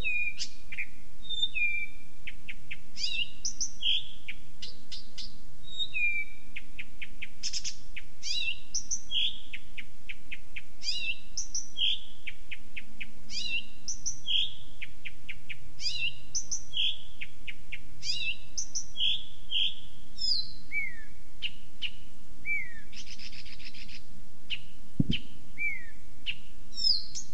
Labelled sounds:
Blyth's Reed Warbler (Acrocephalus dumetorum)
- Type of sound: song